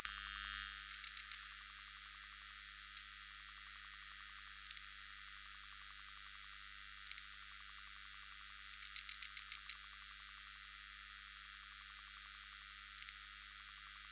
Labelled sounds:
Dodecanese Bright Bush-cricket (Poecilimon deplanatus)
- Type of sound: calling song
- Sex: male
- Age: adult
- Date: 2005-05-24 22:00
- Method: studio recording
- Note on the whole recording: original filename: PODE0504.wav, 1 kHz HP